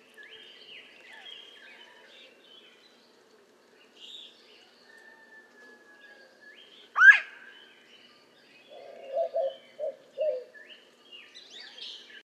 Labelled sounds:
White-winged Dove (Zenaida asiatica)
- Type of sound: song